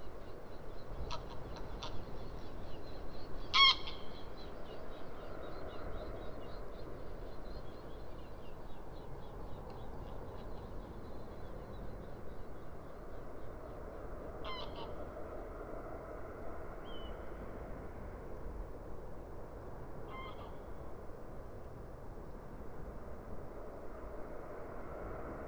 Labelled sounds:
Greylag Goose (Anser anser)
- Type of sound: flight call
- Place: Tacumshin Lake (East End), County Wexford, Ireland
- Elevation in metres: 0
- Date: 2023-12-01 20:30
- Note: Nocturnal. Passing bird. wingbeats